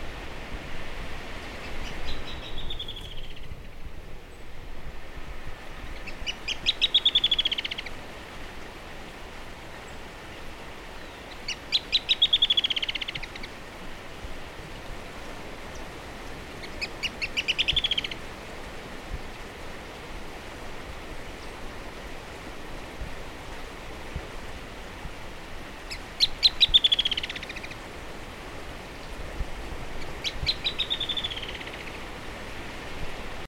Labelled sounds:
Creamy-crested Spinetail (Cranioleuca albicapilla)
- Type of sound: song